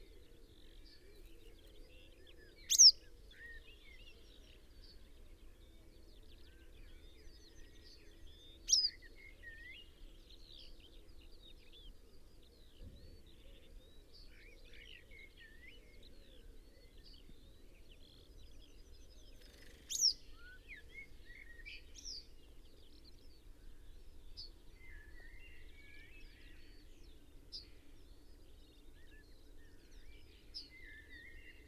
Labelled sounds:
Western Yellow Wagtail (Motacilla flava)
- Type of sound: call, flight call
- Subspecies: flavissima
- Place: Ryedale District, (near Helperthorpe), North Yorkshire, England, United Kingdom
- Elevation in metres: 80
- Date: 2019-06-03 05:39